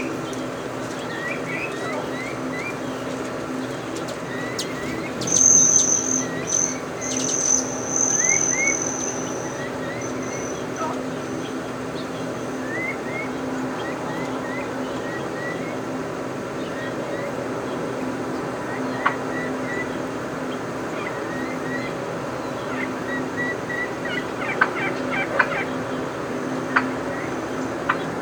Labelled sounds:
Wild Turkey (Meleagris gallopavo)
- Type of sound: begging call, call
- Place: Lyons, Boulder County, Colorado, United States
- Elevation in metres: 1700
- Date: 2023-08-20 7:37